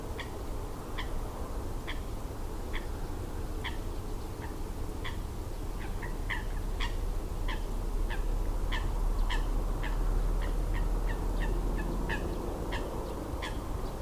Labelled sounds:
Eurasian Coot (Fulica atra)
- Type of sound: call
- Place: Wetland (near Asten), Asten, Noord-Brabant, Netherlands
- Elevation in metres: 30
- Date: 2021-08-18 07:02